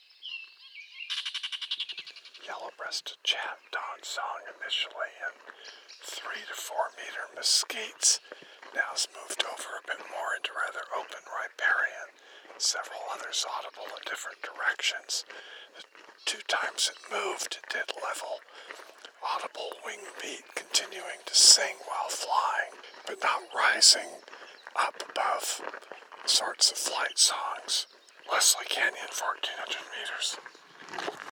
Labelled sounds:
Yellow-breasted Chat (Icteria virens)
- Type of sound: dawn song